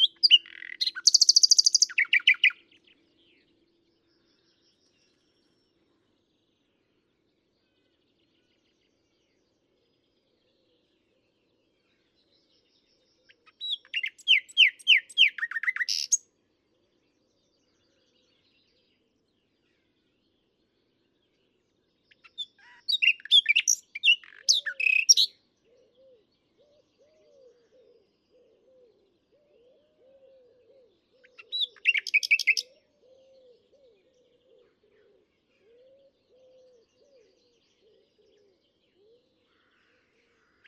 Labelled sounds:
Common Nightingale (Luscinia megarhynchos)
- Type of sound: song